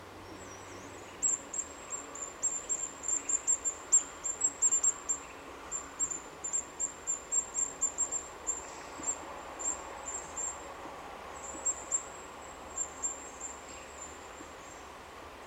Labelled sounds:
Common Firecrest (Regulus ignicapilla)
- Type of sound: call
- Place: Ducey, Manche, Normandie, France
- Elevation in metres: 20
- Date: 2022-01-17 15:00